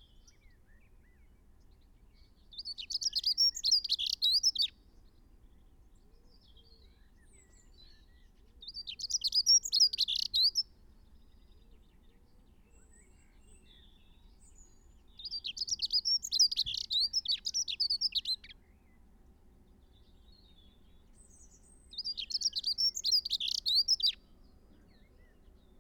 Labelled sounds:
Dunnock (Prunella modularis)
- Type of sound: song